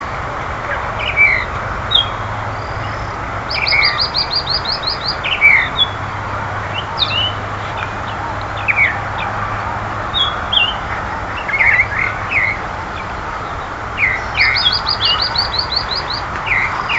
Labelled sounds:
Tropical Gnatcatcher (Polioptila plumbea)
- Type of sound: call, song
- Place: Jiménez, Lara, Venezuela
- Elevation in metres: 700
- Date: 2011-03-17 08:30